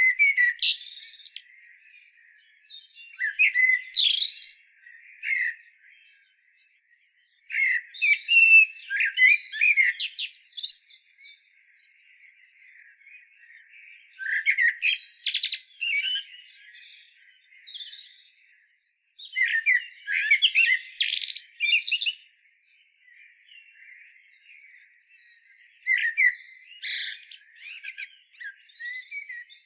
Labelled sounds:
Common Blackbird (Turdus merula)
- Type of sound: song